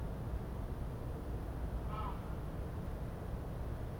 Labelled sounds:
Greylag Goose (Anser anser)
- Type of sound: nocturnal flight call
- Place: Bodegraven, Bodegraven-Reeuwijk, Zuid-Holland, Netherlands
- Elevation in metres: 0
- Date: 2020-12-23 2:03